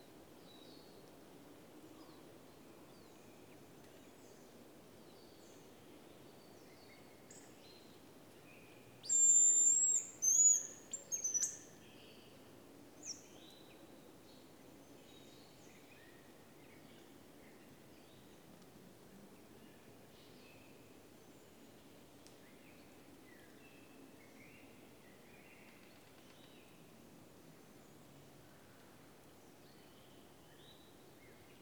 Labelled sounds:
Hazel Grouse (Tetrastes bonasia)
- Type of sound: song